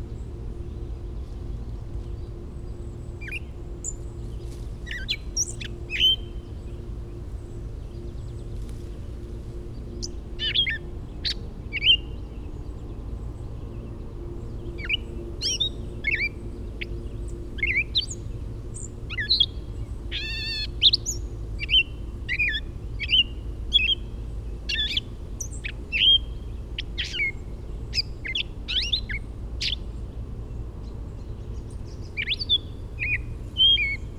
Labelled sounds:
Grey Catbird (Dumetella carolinensis)
- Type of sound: song